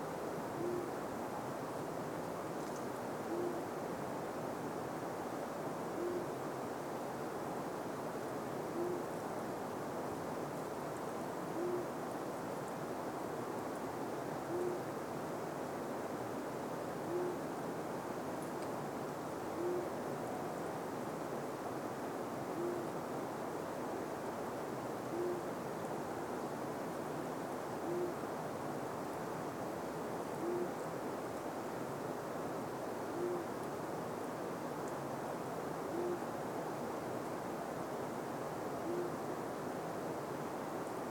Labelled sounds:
Long-eared Owl (Asio otus)
- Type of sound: song